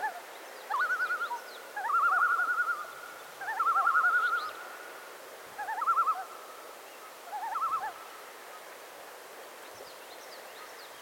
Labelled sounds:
Common Loon (Gavia immer)
- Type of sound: call